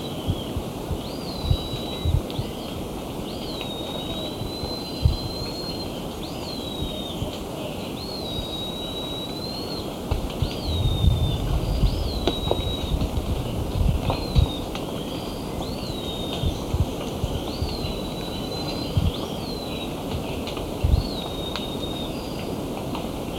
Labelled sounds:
Sickle-winged Guan (Chamaepetes goudotii)
- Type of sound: call